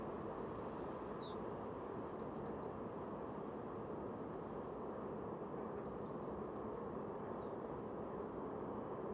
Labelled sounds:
Common Reed Bunting (Emberiza schoeniclus)
- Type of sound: nocturnal flight call
- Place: Vallès Oriental (near Parets del Vallès), Barcelona, Catalunya, Spain
- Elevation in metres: 110
- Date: 2020-11-18 07:09